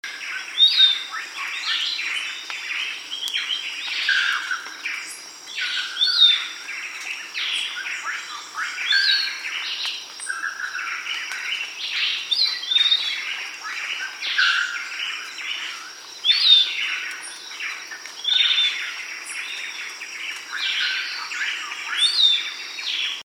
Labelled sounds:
Piratic Flycatcher (Legatus leucophaius)
- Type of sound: song
- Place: Itanhaem. Chacaras Bopiranga, Brazil
- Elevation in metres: 20
- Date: 2001-10-16 08:26
- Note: Coastal humid forest